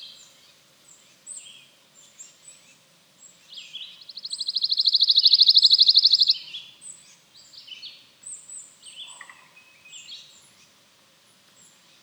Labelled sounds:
Pine Warbler (Setophaga pinus)
- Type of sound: song